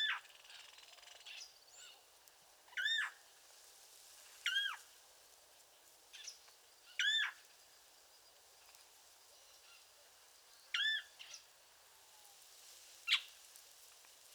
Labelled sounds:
Blue Mockingbird (Melanotis caerulescens)